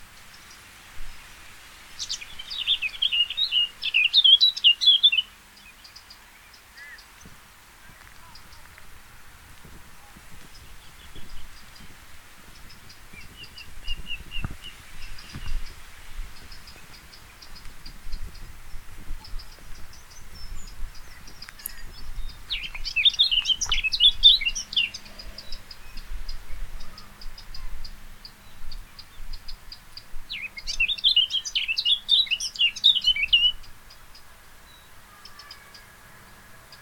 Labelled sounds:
Eurasian Blackcap (Sylvia atricapilla)
- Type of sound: song
- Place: Ireland (near Dublin), Fingal, County Dublin, Ireland
- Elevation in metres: 0
- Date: 2021-06-08 20:30
- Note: Calling from hedgerow in old racecourse, close to coast. Numerous pairs breeding in the area